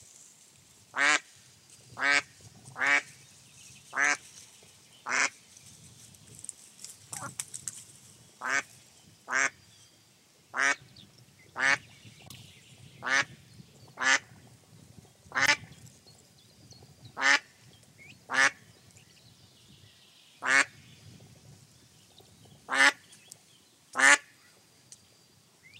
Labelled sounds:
Mallard (Anas platyrhynchos)